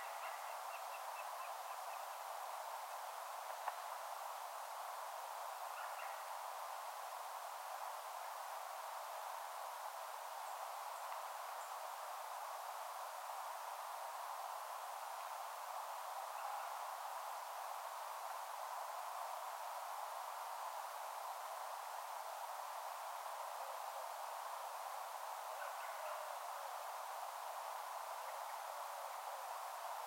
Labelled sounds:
European Green Woodpecker (Picus viridis)